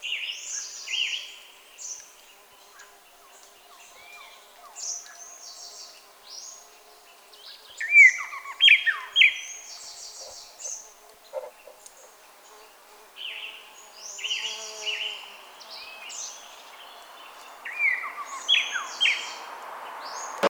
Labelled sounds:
Spotted Wren (Campylorhynchus gularis)
- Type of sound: song